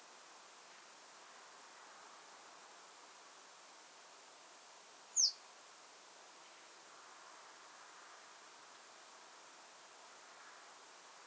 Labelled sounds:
Common Reed Bunting (Emberiza schoeniclus)
- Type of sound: flight call, unusual flight call
- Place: Arnhem, Arnhem, Gelderland, Netherlands
- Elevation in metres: 10
- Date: 2019-10-13 07:07
- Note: dragging flight call